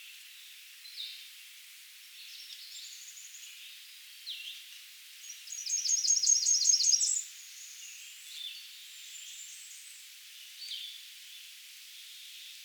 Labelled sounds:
Blackburnian Warbler (Setophaga fusca)
- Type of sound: song